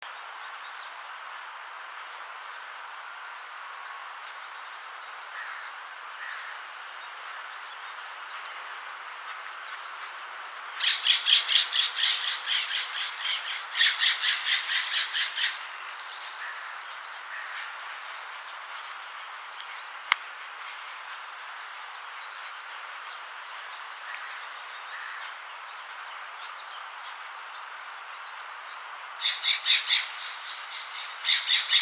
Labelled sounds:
California Scrub Jay (Aphelocoma californica)
- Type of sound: call
- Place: 2310 North Wygant Street, North Portland, Multnomah County, Oregon, United States
- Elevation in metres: 60
- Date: 2018-07-10 10:12
- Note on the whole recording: Recorder placed next to feeder with peanuts. Recording amplified. High pass filter. Noise reduced